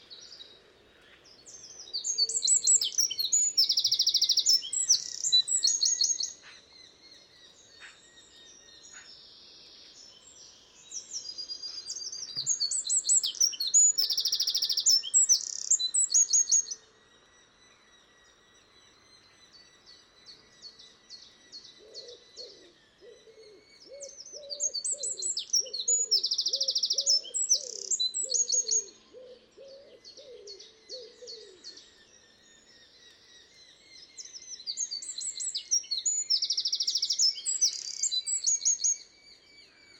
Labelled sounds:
Eurasian Wren (Troglodytes troglodytes)
- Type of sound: song
- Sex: male
- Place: Bernissart, Hainaut, Wallonie, Belgium
- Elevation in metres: 20
- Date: 2021-05-20 07:31